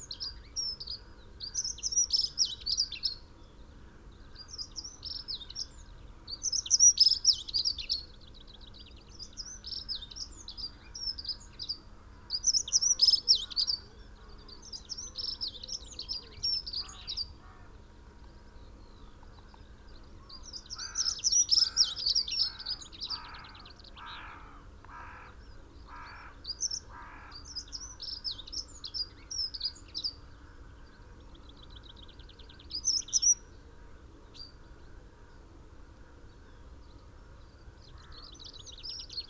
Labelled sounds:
Dunnock (Prunella modularis)
- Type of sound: song